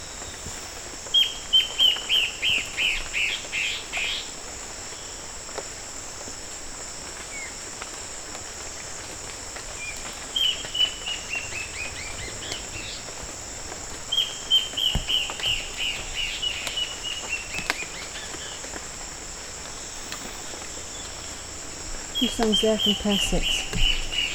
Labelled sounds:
Peruvian Warbling Antbird (Hypocnemis peruviana)
- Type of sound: song
- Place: Brazil
- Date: 2009-04-14
- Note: track T2074